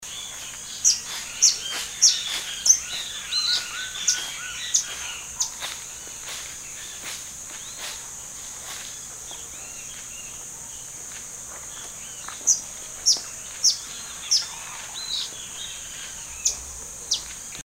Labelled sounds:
Mangrove Hummingbird (Amazilia boucardi)
- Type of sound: song
- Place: La Ensenada, Costa Rica
- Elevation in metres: 10
- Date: 2014-01-15 09:00
- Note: Not 100% sure on this one. Given from a bird with the sun behind it so almost completely silhouetted but from a tree in a marshy area next to the ocean. Other possibility might be Steely-vented Hummingbird or Canivet's Emerald but doesn't sound like either species. Could see the red lower mandible when it sang